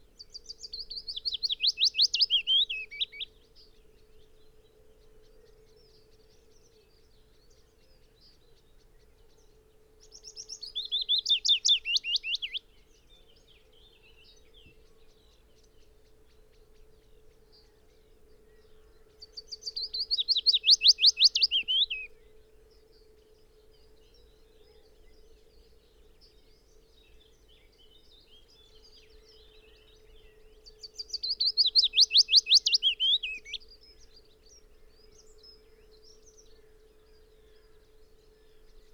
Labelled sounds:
Willow Warbler (Phylloscopus trochilus)
- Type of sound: song